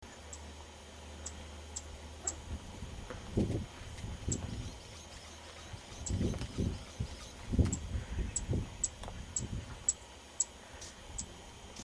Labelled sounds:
Glittering-bellied Emerald (Chlorostilbon lucidus)
- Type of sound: call, song
- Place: Villa Serrana, Lavalleja, Uruguay
- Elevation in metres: 00
- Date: 2006-09-24 9:14